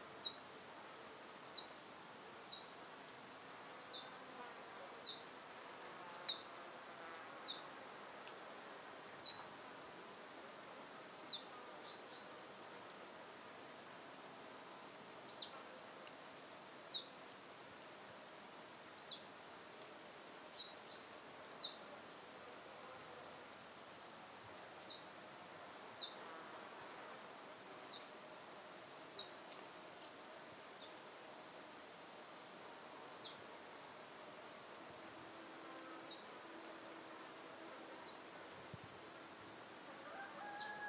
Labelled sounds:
Mountain Chiffchaff (Phylloscopus sindianus)
- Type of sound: call